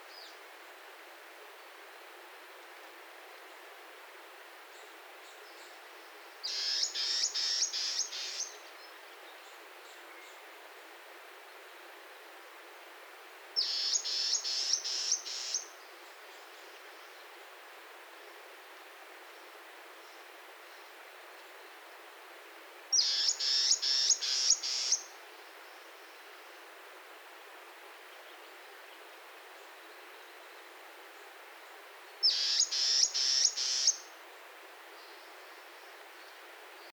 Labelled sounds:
Rufous-tailed Antbird (Drymophila genei)
- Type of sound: song